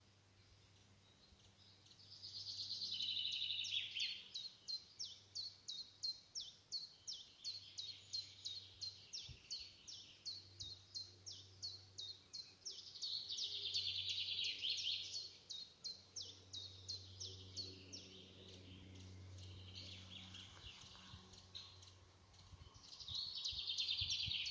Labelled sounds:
Common Chiffchaff (Phylloscopus collybita)
- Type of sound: song
- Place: Lindholmen, Sweden
- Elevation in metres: 30
- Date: 2023-06-07 10:00